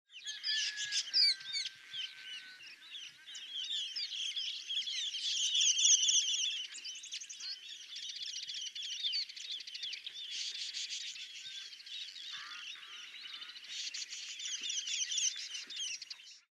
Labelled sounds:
Grey-capped Social Weaver (Pseudonigrita arnaudi)
- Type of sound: call
- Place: Engikaret Lark plains woodland edge, Arusha, Tanzania
- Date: 2019-10-30 12:00